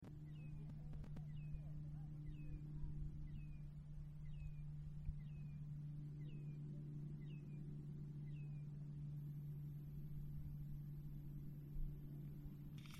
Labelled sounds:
Taiwan Bullfinch (Pyrrhula owstoni)
- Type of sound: call
- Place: Renai Township, Nantou County, Taiwan
- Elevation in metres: 3400
- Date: 2013-07-28 09:00